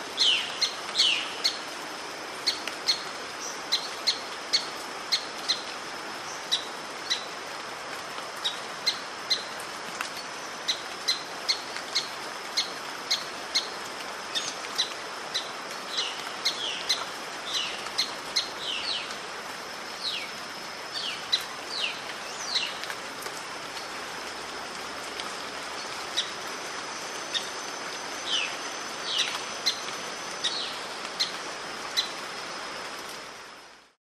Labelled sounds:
Violaceous Jay (Cyanocorax violaceus)
- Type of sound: call